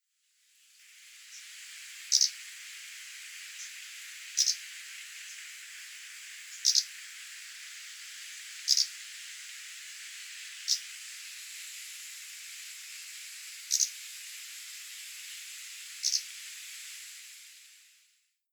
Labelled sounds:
Kamchatka Leaf Warbler (Phylloscopus examinandus)
- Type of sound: call
- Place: 'Prison Trees', Nanpu, Tangshan, Hebei Province, China
- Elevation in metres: 0
- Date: 2018-05-26 11:30
- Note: Migrant, calling regularly. Several borealis also present